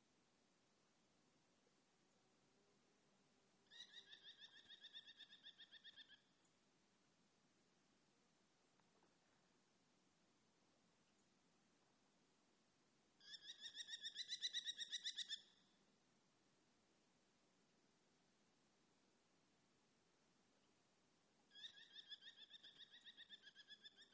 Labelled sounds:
Merlin (Falco columbarius)
- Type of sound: call